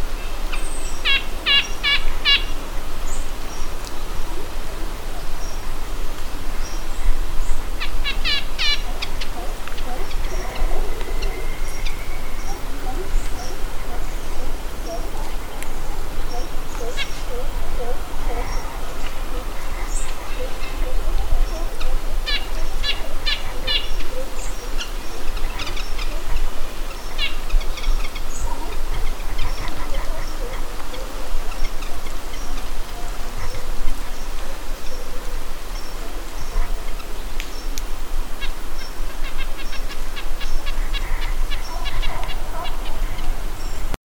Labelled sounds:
Red-breasted Nuthatch (Sitta canadensis)
- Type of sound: call